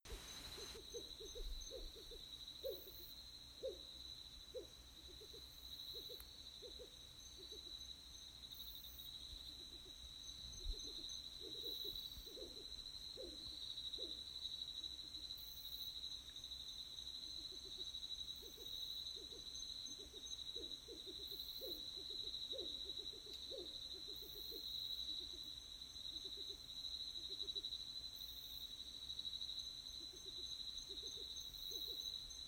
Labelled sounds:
Mottled Owl (Strix virgata)
- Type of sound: call, duet, song
- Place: Cayo District, Belize
- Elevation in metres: 600
- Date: 2018-10-01 21:30